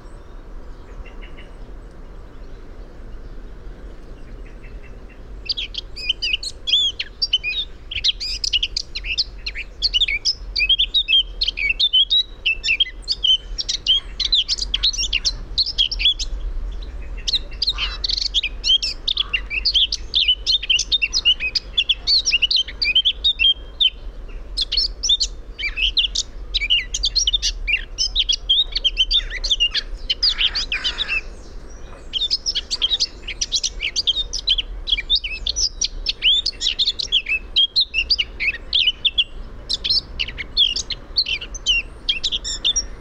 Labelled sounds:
Eurasian Blackcap (Sylvia atricapilla)
- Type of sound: song